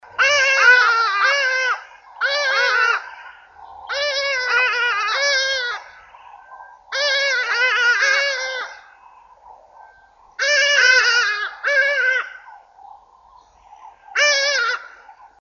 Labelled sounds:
Hadada Ibis (Bostrychia hagedash)
- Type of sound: call
- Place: South Luangwa National Park Lodge, Zambia
- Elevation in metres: 510
- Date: 2004-06-02 07:00